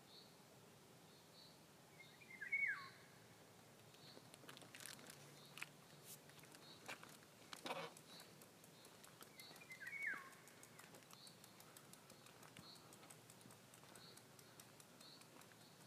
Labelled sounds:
Eurasian Golden Oriole (Oriolus oriolus)
- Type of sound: song